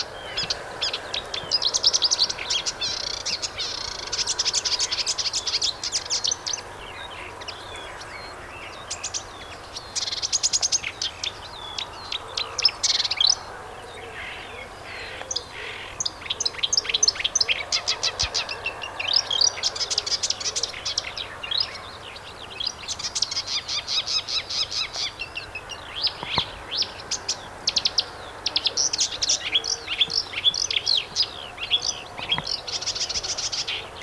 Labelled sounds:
Marsh Warbler (Acrocephalus palustris)
- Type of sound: song